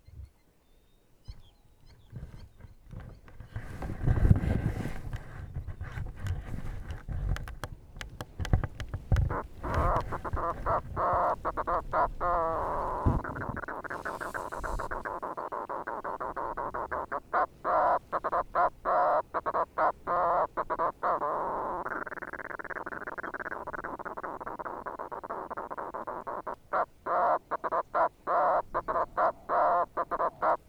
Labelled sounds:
Slender-billed Prion (Pachyptila belcheri)
- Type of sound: song